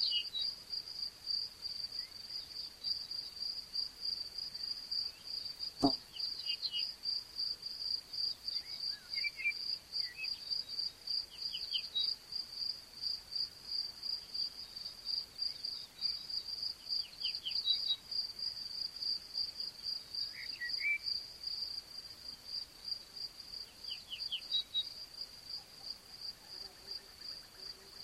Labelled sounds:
Common Whitethroat (Curruca communis)
- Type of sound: song